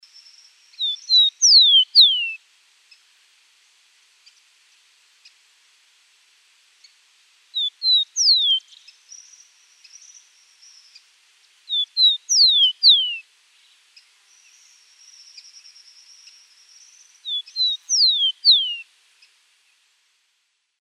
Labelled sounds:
Rufous-collared Sparrow (Zonotrichia capensis)
- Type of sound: call, song
- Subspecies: subtorquata
- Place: Arujá, São Paulo, Brazil
- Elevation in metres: 700
- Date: 2001-10-12 10:37